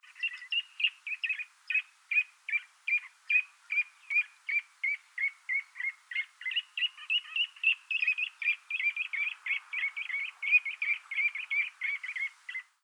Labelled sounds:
White-throated Cacholote (Pseudoseisura gutturalis)
- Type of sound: call
- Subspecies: gutturalis
- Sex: female, male
- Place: Potrerillos, Mendoza, Argentina
- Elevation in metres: 1500
- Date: 2016-12-01 09:00
- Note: A pair answered when I pitched like a house wren. I identify this behaviour like a territory call not a song, because the birds showed us